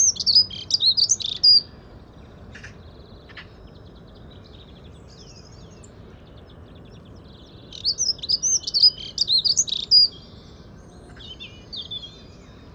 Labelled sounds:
Dunnock (Prunella modularis)
- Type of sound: song